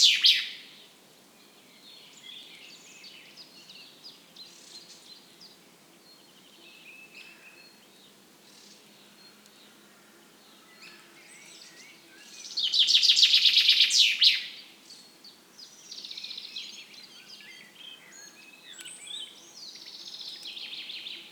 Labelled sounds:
Common Chaffinch (Fringilla coelebs)
- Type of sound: song